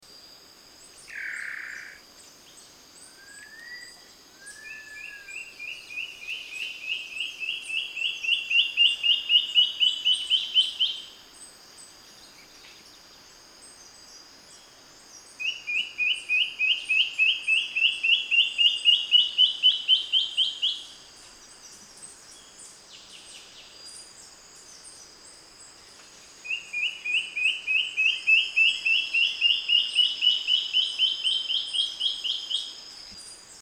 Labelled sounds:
Wing-banded Antbird (Myrmornis torquata)
- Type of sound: call, song
- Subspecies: stictoptera
- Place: Cerro Pirre, northwestern slope middle camp, Darien, Panama
- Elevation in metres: 620
- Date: 2013-03-20 08:00
- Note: one call and a few songs from the same male bird as in XC127749, about an hour and a half after playback. While calling the bird was perched about 1m off the ground